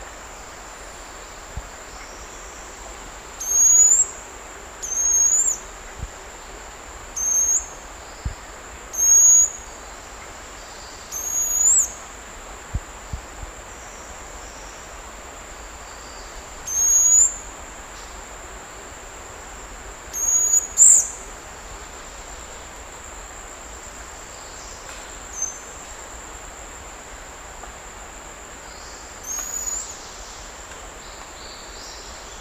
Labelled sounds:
Sao Tome Shorttail (Motacilla bocagii)
- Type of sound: song